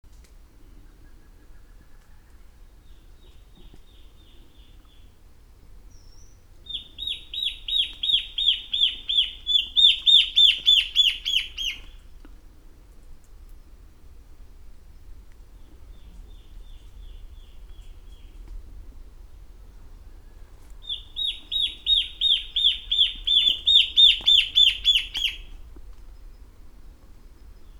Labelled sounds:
Slender Antbird (Rhopornis ardesiacus)
- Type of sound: song
- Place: Boa Nova, BA - dry forest, Brazil
- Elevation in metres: 650
- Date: 2002-07-25 08:13
- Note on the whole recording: mata de cipó - two birds on mike and a third further off